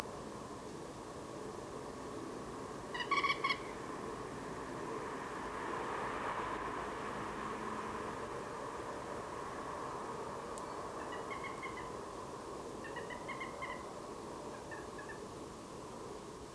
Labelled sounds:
Common Moorhen (Gallinula chloropus)
- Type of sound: nocturnal flight call
- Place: Neu Wulmstorf (Harburg, Niedersachsen), Germany
- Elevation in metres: 10
- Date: 2020-03-26 03:20